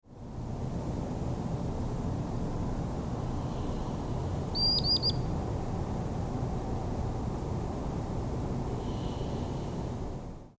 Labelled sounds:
Common Sandpiper (Actitis hypoleucos)
- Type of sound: nocturnal flight call
- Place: Pihlajamäki, Helsinki, Uusimaa, Finland
- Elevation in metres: 40
- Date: 2020-04-27 01:19